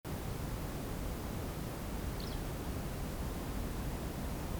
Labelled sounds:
Eurasian Skylark (Alauda arvensis)
- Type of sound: nocturnal flight call
- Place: Lörrach, Freiburg, Baden-Württemberg, Germany
- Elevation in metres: 280
- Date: 2020-10-25 03:49
- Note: recording device: Sony PCM A10 no filtering suburbs